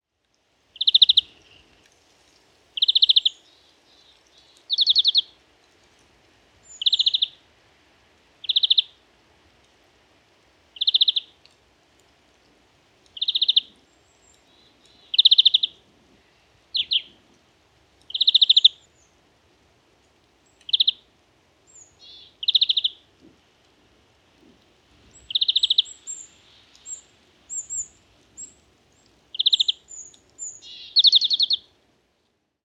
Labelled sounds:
European Greenfinch (Chloris chloris)
- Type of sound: call, song
- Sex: male
- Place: Bådahällan, Umeå Municipality, Västerbotten County, Sweden
- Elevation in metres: 0
- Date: 2023-02-15 08:00